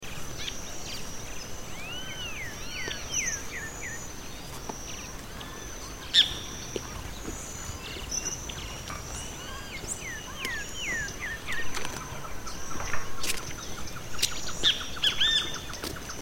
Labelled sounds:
Blue-grey Saltator (Saltator coerulescens)
- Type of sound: ? call
- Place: Brazil Paragominas, PA, Brazil, Bacia
- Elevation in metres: 245
- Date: 2010-10-08 06:21